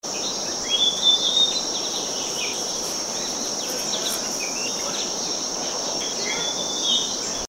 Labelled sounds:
Large Niltava (Niltava grandis)
- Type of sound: song
- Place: Zhemgang, Bhutan
- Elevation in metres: 1900
- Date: 2012-11-11 14:30